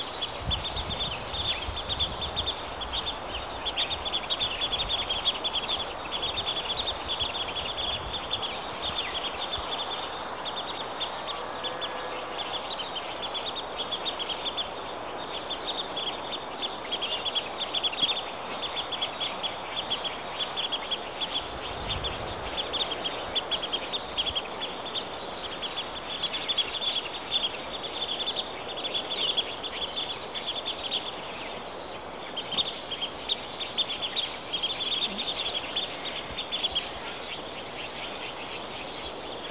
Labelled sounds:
Pygmy Nuthatch (Sitta pygmaea)
- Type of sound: call
- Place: Cerro El Potosi, Nuevo Leon, Mexico
- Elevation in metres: 2000
- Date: 2000-06-01 14:00
- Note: ID certainty 100%. (Archiv. tape 101 side B track 73 seq. A)